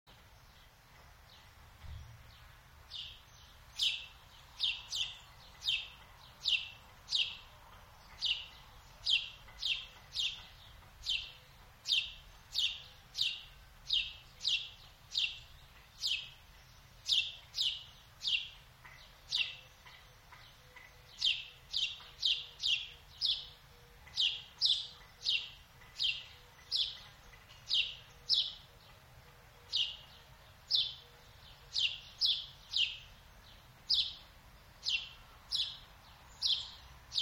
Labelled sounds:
House Sparrow (Passer domesticus)
- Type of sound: call
- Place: oualidia, el jadida, marruecos, Morocco
- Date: 2017-06-21